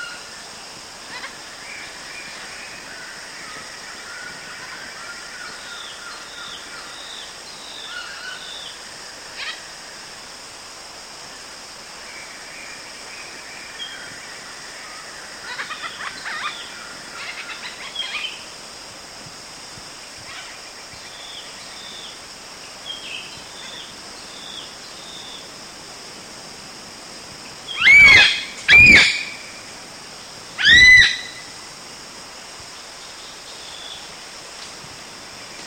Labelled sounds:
Austen's Brown Hornbill (Anorrhinus austeni)
- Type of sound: call